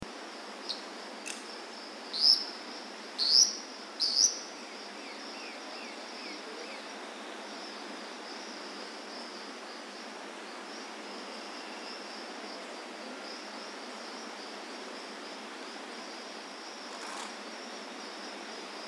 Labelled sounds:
Yellow-olive Flatbill (Tolmomyias sulphurescens)
- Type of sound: song
- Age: adult
- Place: Reserva Biológica do Tinguá, Nova Iguaçu, RJ, Brazil
- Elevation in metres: 400
- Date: 2020-10-23 09:30